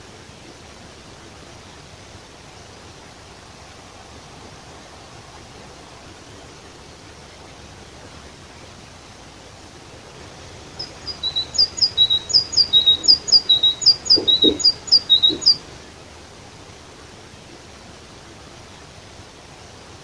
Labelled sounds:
Great Tit (Parus major)
- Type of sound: song